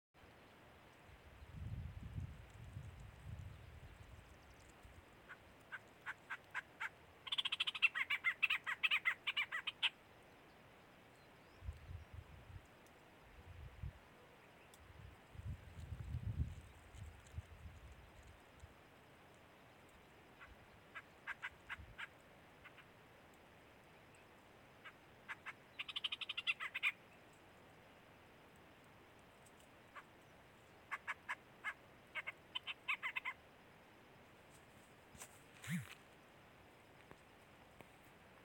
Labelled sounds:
Northern Brownbul (Phyllastrephus strepitans)
- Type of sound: call, song
- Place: kwakilusu, oloitoktok, Kenya
- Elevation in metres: 1400
- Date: 2020-06-04 09:52
- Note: a bird on top of a small bush